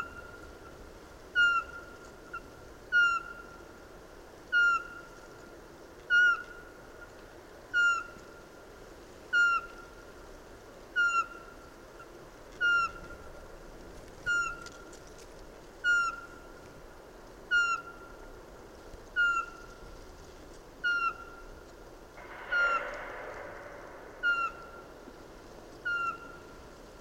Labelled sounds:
Eurasian Pygmy Owl (Glaucidium passerinum)
- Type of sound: song